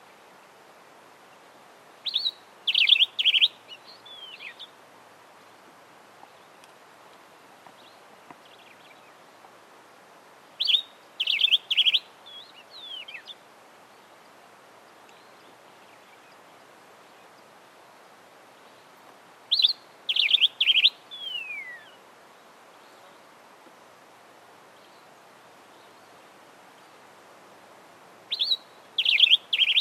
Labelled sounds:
Sombre Greenbul (Andropadus importunus)
- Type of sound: song